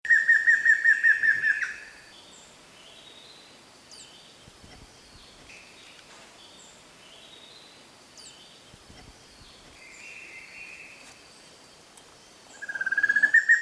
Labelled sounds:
Giant Antshrike (Batara cinerea)
- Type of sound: song
- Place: Araponga, Minas Gerais, Brazil
- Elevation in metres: 950
- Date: 2013-09-21 17:00